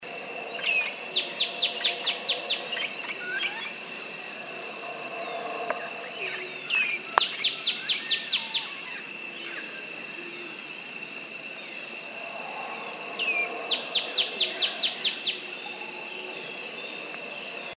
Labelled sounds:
Green-backed Sparrow (Arremonops chloronotus)
- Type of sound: song
- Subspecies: chloronotus
- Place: Las Guacamayas, Chiapas, Mexico
- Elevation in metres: 160
- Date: 2009-03-14 17:54
- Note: In roadside secondary growth near a stream